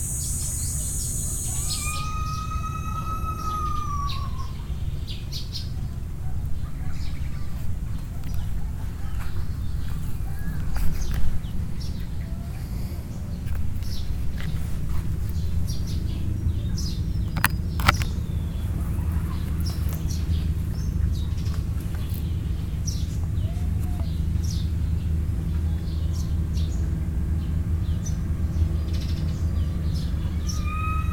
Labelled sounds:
Philippine Megapode (Megapodius cumingii)
- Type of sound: song
- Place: Pandan Island Sablayan, Philippines
- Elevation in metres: 5
- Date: 2019-05-02 07:00